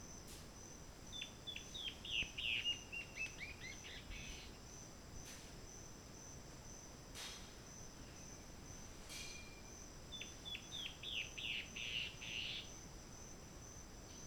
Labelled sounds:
Peruvian Warbling Antbird (Hypocnemis peruviana)
- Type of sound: song